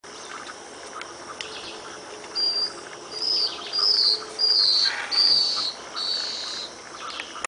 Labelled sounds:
Scaled Antbird (Drymophila squamata)
- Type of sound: song
- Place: Near BR 101, Garuva, SC, Brazil
- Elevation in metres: 100
- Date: 2010-01-13